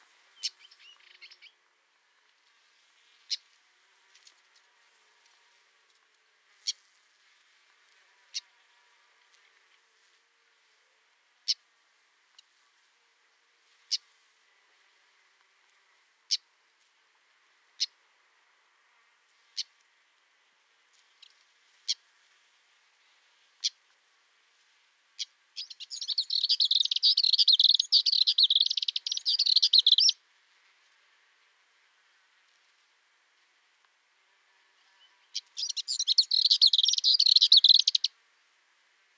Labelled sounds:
Marmora's Warbler (Curruca sarda)
- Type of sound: alarm call, call, flight call, interaction calls with sylvia undata, song
- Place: Rogliano, Haute-Corse, Corse, France
- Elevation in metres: 0
- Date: 2019-04-13 07:00